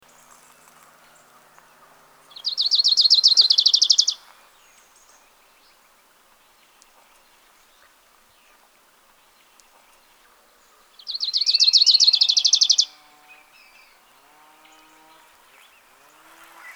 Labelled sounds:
Grace's Warbler (Setophaga graciae)
- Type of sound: song
- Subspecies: yaegeri
- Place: Reserva de la Chara Pinta (Tufted Jay Preserve), Sinaloa, Mexico
- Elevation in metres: 2200
- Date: 2015-04-14 07:58